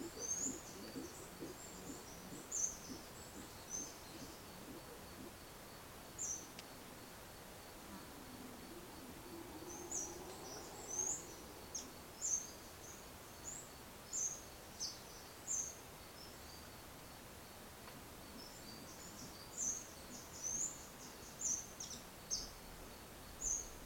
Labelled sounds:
Longuemare's Sunangel (Heliangelus clarisse)